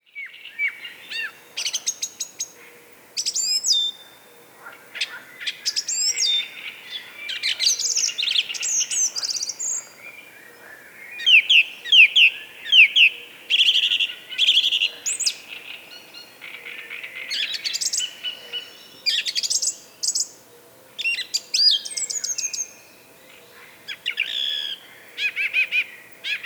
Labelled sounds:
Song Thrush (Turdus philomelos)
- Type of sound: song
- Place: Gmina Wyry (near Tychy), Powiat mikołowski, śląskie, Poland
- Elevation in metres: 260
- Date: 2021-06-08 21:08